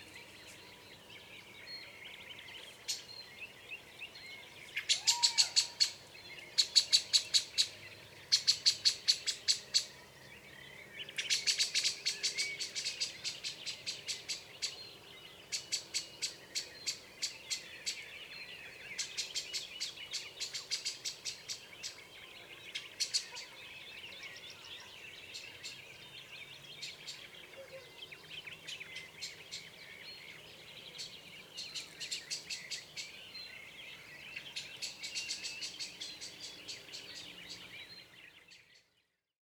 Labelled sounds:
Common Blackbird (Turdus merula)
- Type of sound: evening alarm